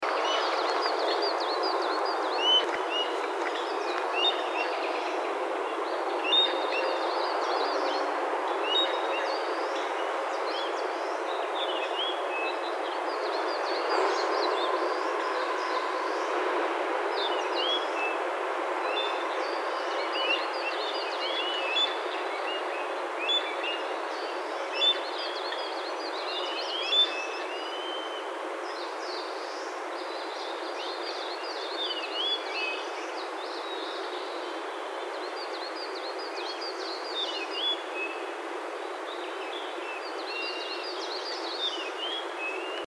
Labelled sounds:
Mountain Hawk-Eagle (Nisaetus nipalensis)
- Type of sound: call
- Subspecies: orientalis
- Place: Off route 135, near Furano, Hokkaido Prefecture, Japan
- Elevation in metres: 300
- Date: 2013-06-25 06:42
- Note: Same individual as on XC150444, being mobbed by a Eurasian Jay whilst sitting near the top of a tree in tall deciduous forest